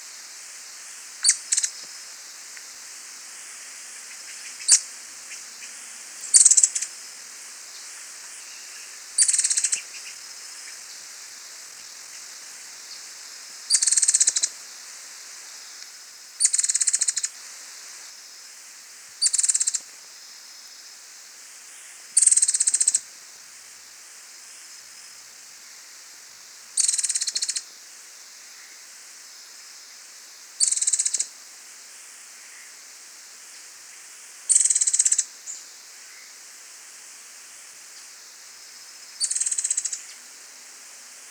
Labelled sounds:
Ferruginous Antbird (Drymophila ferruginea)